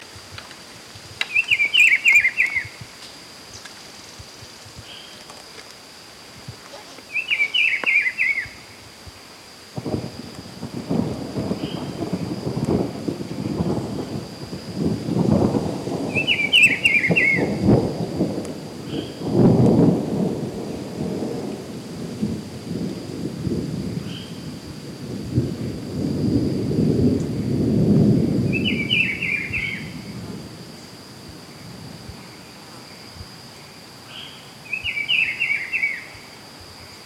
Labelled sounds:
Black-billed Peppershrike (Cyclarhis nigrirostris)
- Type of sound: song
- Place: San Isidro lodge, Napo, Ecuador
- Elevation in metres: 1800
- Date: 2006-02-13 16:00
- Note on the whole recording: ID certainty 100%. (Archiv. tape 191 side B track 16 seq. A)